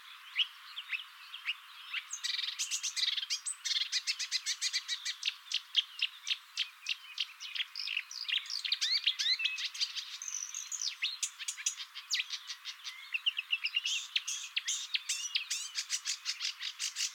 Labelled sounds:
Marsh Warbler (Acrocephalus palustris)
- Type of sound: song
- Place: Gmina Cisna (near Dołżyca), leski, Województwo podkarpackie, Poland
- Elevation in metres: 550
- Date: 2019-06-01 06:00